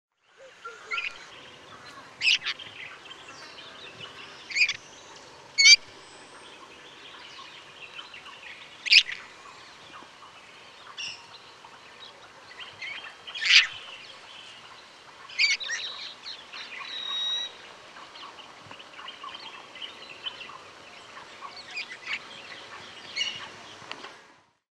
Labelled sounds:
Brown-necked Parrot (Poicephalus fuscicollis)
- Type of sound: call
- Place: Kombo East, West Coast Region, Gambia
- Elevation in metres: 20
- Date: 2018-06-26 08:00